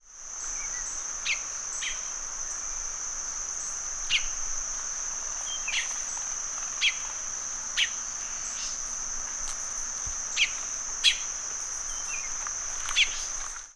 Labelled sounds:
Lemon-rumped Tanager (Ramphocelus icteronotus)
- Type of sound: call
- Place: Vía a las Cascadas, Mindo, Pichincha, Ecuador
- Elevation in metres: 1300
- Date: 2023-11-12 12:33